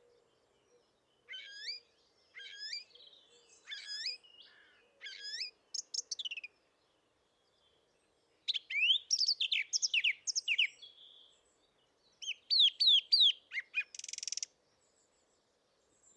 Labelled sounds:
Song Thrush (Turdus philomelos)